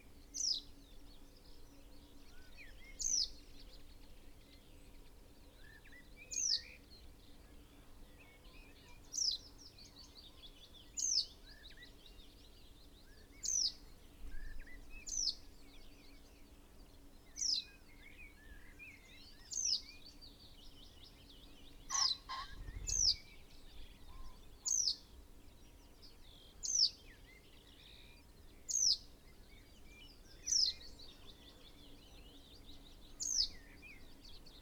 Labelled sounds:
Western Yellow Wagtail (Motacilla flava)